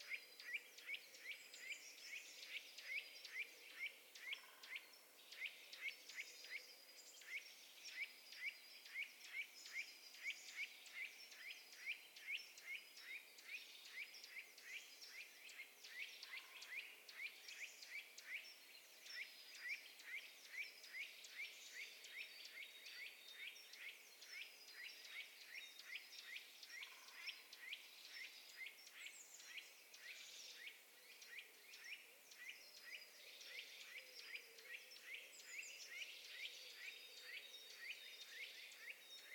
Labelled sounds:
Eurasian Nuthatch (Sitta europaea)
- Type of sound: call